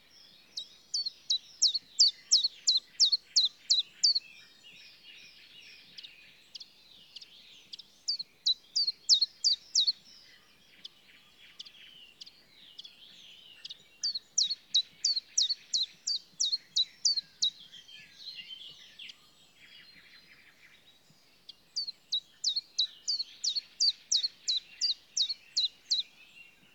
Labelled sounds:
Common Chiffchaff (Phylloscopus collybita)
- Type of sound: song
- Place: Lummelunda, Gotland, Sweden
- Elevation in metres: 0
- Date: 2015-05-28 05:02
- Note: Song from a spruce in an open forest close to a field